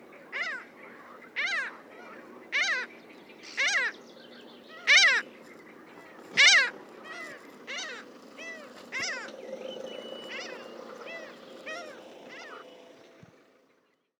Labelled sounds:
Mediterranean Gull (Ichthyaetus melanocephalus)
- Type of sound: song
- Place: Daviaud - Lim002, France
- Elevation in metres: 0
- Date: 2023-04-18 11:38